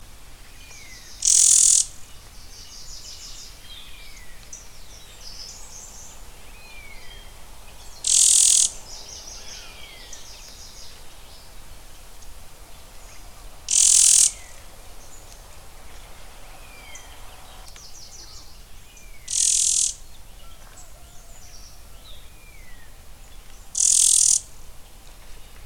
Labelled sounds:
Crescent-chested Warbler (Oreothlypis superciliosa)
- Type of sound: song
- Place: Cerro San Felipe (La Cumbre), Oaxaca, Mexico
- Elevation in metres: 2600
- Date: 2001-03-11 08:30
- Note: ID certainty 100%. (Archiv. tape 121 side A track 34 seq. A)